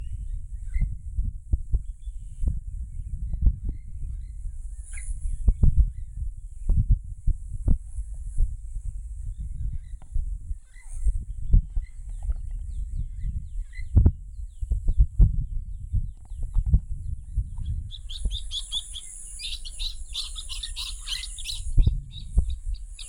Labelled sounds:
Northern Jacana (Jacana spinosa)
- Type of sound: call
- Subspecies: spinosa
- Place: Caño Negro Widlife Refuge, Alajuela, Costa Rica
- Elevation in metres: 20
- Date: 2022-04-15 16:30